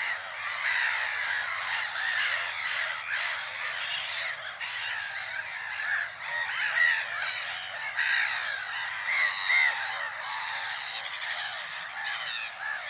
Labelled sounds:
Black-headed Gull (Chroicocephalus ridibundus)